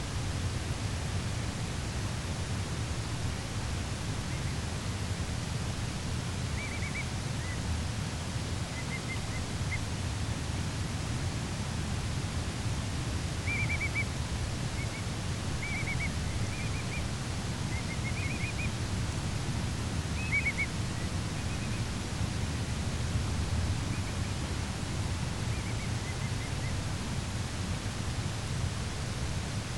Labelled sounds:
Eurasian Whimbrel (Numenius phaeopus)
- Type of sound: nocturnal flight call